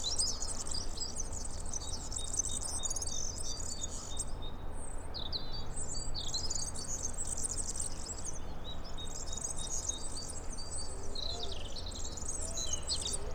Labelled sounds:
European Serin (Serinus serinus)
- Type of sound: song
- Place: Saint-Pierre-Quiberon, Morbihan, Bretagne, France
- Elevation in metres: 20
- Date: 2017-04-07 09:00
- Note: EM66/K6 Sennheiser + ZoomH4N